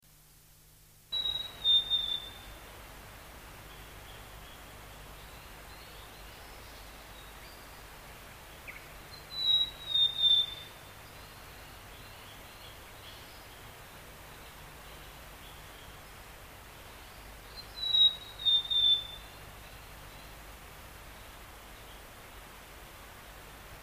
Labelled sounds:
Swynnerton's Robin (Swynnertonia swynnertoni)
- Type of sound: song
- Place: Ndundulu, Udzungwa Mts, Iringa Region, Tanzania
- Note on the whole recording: Typical song, not easy to hear over just (a little) distance